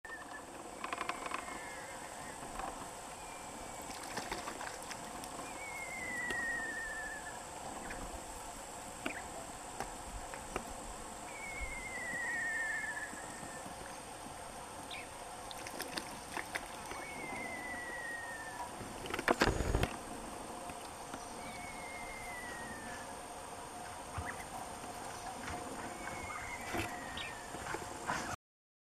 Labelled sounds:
Greater Rhea (Rhea americana)
- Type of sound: alarm call
- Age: juvenile
- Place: Minas, Lavalleja, Uruguay
- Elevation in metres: 130
- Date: 2014-11-04 11:30
- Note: Alarm call from chicken to father.-